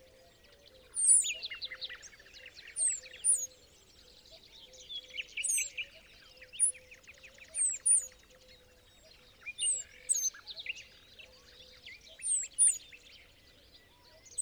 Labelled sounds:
Cirl Bunting (Emberiza cirlus)
- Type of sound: call